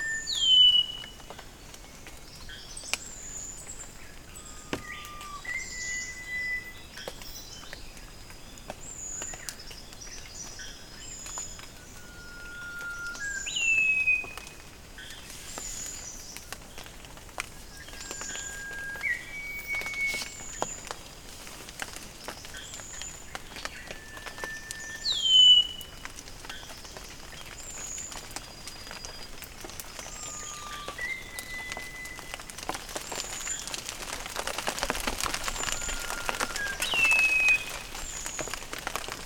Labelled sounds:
Bougainville Bush Warbler (Horornis haddeni)
- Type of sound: song